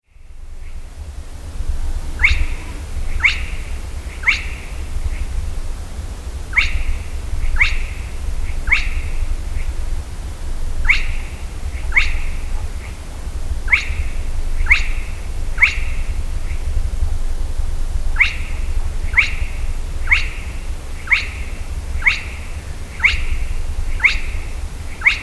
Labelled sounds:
Spotted Crake (Porzana porzana)
- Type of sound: song
- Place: Eksjö, Jönköping County, Sweden
- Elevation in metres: 200
- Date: 2011-06-04 02:00